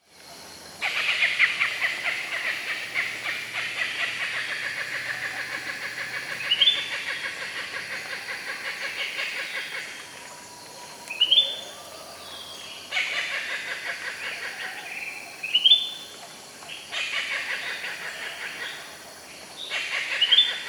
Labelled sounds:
Stork-billed Kingfisher (Pelargopsis capensis)
- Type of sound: call
- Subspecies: malaccensis
- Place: Ulu Muda, Kedah (nr Earth Lodge), Malaysia
- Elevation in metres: 120
- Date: 2018-03-22 09:00